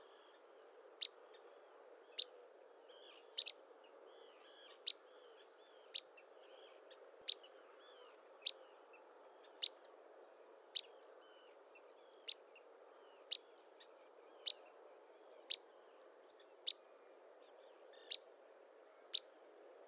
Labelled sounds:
Meadow Pipit (Anthus pratensis)
- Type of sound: alarm call
- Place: Carne, Wexford, County Wexford, Ireland
- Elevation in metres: 0
- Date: 2022-07-27 20:00